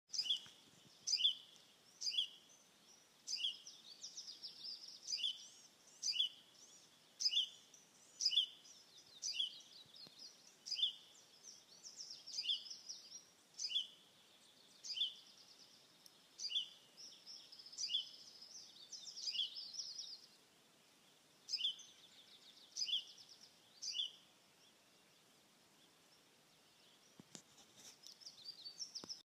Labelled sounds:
Hutton's Vireo (Vireo huttoni)
- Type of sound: song
- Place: Rose Canyon Campground, Mount Lemmon, Arizona, United States
- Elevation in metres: 2100
- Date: 2015-06-07 05:30
- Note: This bird was about 15ft up in a ponderosa pine and about 20ft from me actively foraging. Weather was about 55F and sunny